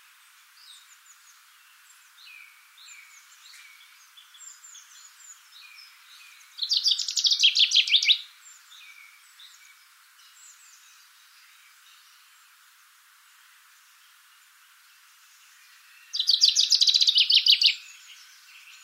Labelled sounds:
Common Chaffinch (Fringilla coelebs)
- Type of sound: song